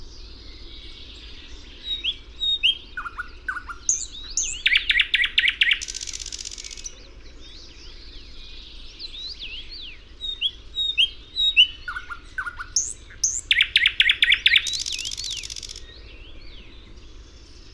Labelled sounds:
Thrush Nightingale (Luscinia luscinia)
- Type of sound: song
- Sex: male
- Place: Gmina Białowieża (near Białowieża), Hajnówka County, Podlaskie Voivodeship, Poland
- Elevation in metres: 150
- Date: 2014-05-15 07:02
- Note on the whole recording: Thrush nightingale in song ... not filtered ... parabolic